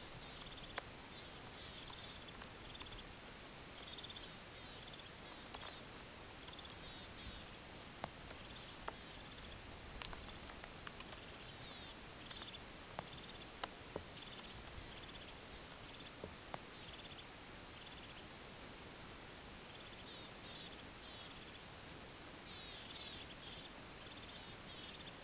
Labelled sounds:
Willow Tit (Poecile montanus)
- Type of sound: call